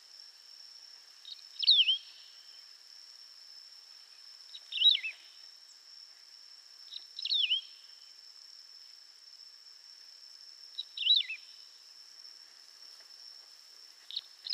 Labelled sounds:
Wedge-tailed Grass Finch (Emberizoides herbicola)